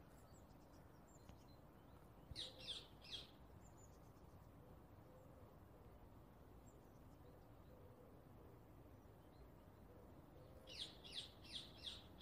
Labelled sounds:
Rose-ringed Parakeet (Psittacula krameri)
- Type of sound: call